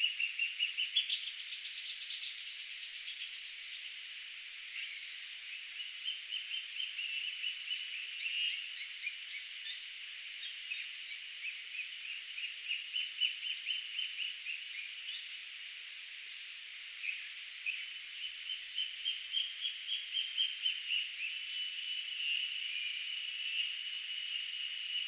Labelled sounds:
Lesser Woodcreeper (Xiphorhynchus fuscus)
- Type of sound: song